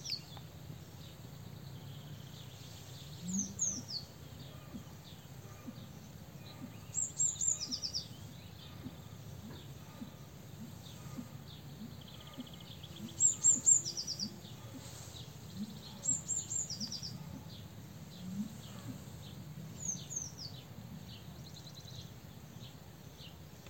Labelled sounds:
Eurasian Blue Tit (Cyanistes caeruleus)
- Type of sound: song